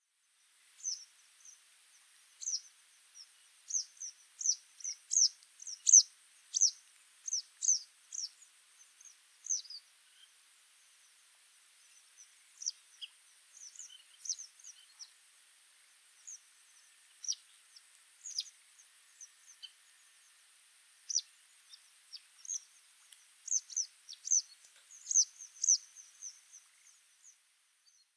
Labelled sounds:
Eastern Yellow Wagtail (Motacilla tschutschensis)
- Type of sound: flight call
- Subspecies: macronyx
- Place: Nong Khamsen (paddies north), Vientiane Prefecture, Laos
- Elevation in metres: 170
- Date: 2023-10-21 07:30
- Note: 2-3 birds calling in flight; presumably ssp. macronyx